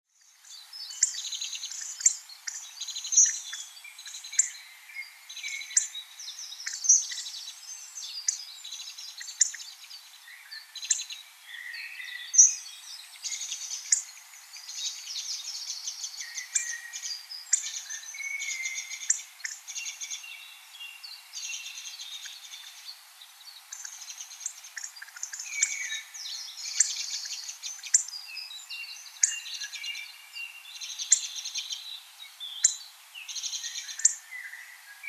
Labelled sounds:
Hawfinch (Coccothraustes coccothraustes)
- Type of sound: call
- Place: Madonas novads, Vidzeme, Latvia
- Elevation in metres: 100
- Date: 2017-05-03 08:25